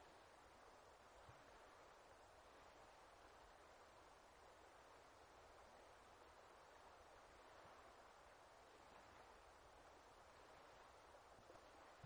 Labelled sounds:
Northern Raven (Corvus corax)
- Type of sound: call